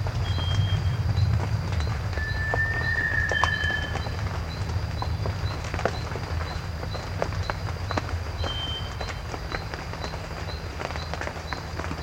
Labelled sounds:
Little Tinamou (Crypturellus soui)
- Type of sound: song